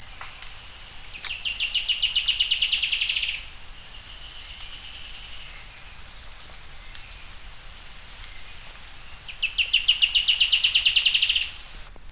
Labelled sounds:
Pygmy Antwren (Myrmotherula brachyura)
- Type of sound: song
- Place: Junglaven area, Amazonas, Venezuela
- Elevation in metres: 100
- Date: 1993-11-01
- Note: ID certainty 100%. (Archiv. tape 5 side B track 32 seq. A)